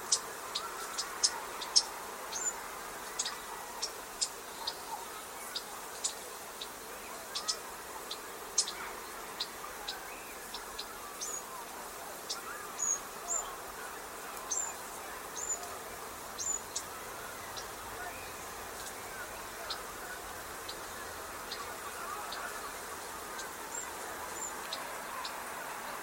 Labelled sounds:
Cetti's Warbler (Cettia cetti)